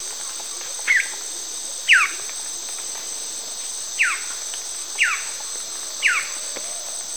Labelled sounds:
Golden Monarch (Carterornis chrysomela)
- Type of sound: song
- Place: Biak, Indonesia
- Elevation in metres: 70
- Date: 2019-08-22 07:35